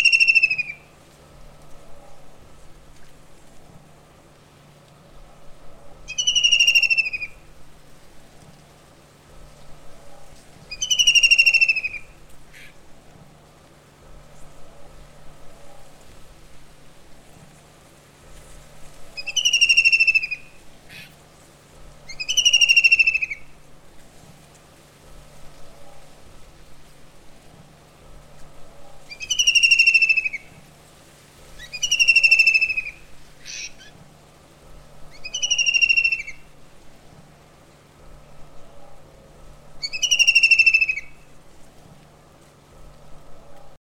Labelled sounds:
White-throated Kingfisher (Halcyon smyrnensis)
- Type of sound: song